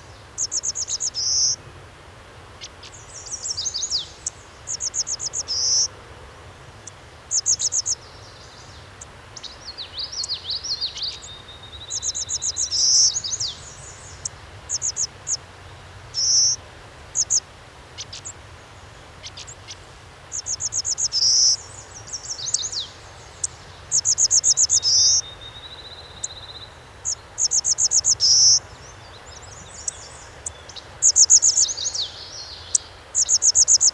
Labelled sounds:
Golden-winged Warbler (Vermivora chrysoptera)